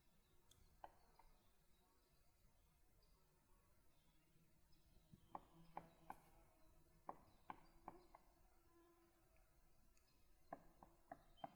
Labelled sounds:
Black Woodpecker (Dryocopus martius)
- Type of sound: flight call